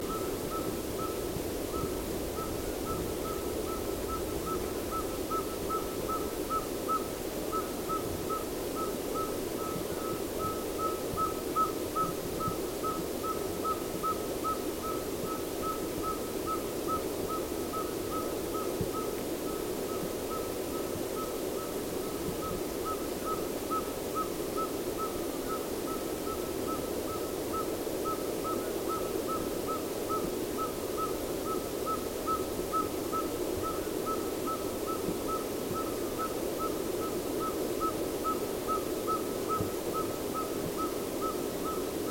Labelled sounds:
Northern Saw-whet Owl (Aegolius acadicus)
- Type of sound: song
- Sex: male
- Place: Angeles Crest Highway mile 60.7, San Gabriel Mountains, Los Angeles County, California, United States
- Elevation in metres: 2100
- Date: 2017-04-21 20:23
- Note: Natural vocalizations on a north-facing slope with white fir, sugar pine, Jeffrey pine, incense cedar, and montane chaparral. Edits to the file: trimmed at both ends. Equipment: Sony PCM-M10 recorder, Sennheiser ME62, and a Telinga 22 inch parabola